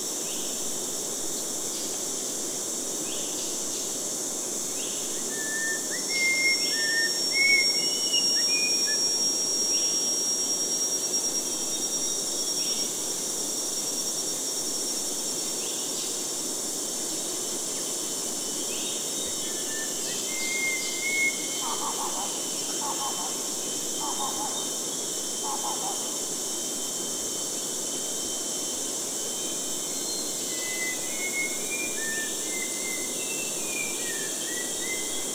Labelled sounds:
Rufous-crowned Babbler (Malacopteron magnum)
- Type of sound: song